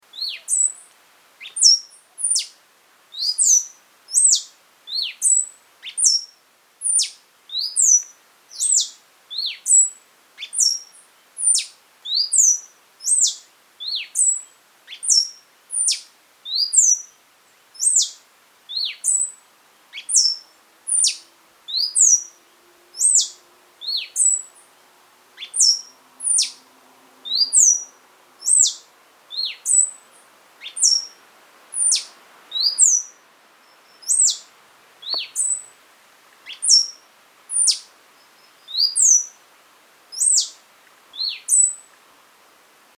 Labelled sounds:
Grey-browed Brushfinch (Arremon assimilis)
- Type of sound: song
- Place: Utuana NR, Loja, Ecuador
- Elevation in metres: 2500
- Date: 2018-03-27